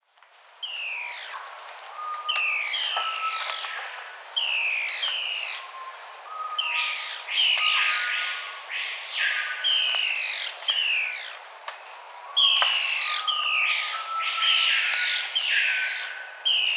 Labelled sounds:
Black-spotted Bare-eye (Phlegopsis nigromaculata)
- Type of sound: call
- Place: Madre de Dios, CICRA-Los Amigos Research Station, Peru
- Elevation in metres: 280
- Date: 2010-08-24
- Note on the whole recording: pair calling under natural conditions; understory of lowland tropical forest interior; Field Number: JRS 159